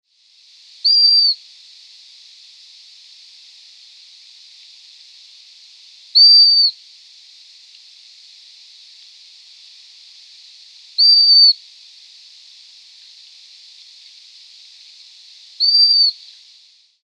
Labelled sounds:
Patagonian Tyrant (Colorhamphus parvirostris)
- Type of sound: song
- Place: PN Lago Puelo, Chubut, Argentina
- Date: 1992-09-24